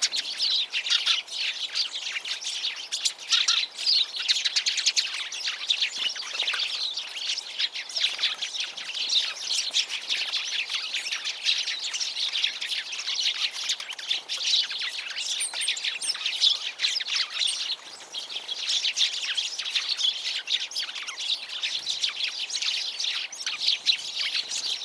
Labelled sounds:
Eurasian Tree Sparrow (Passer montanus)
- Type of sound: call